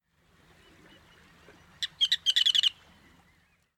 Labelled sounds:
Ruddy Turnstone (Arenaria interpres)
- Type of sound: call
- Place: Lövöbådan, Västerbottens län, Sweden
- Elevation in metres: 0
- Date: 2020-05-08 07:00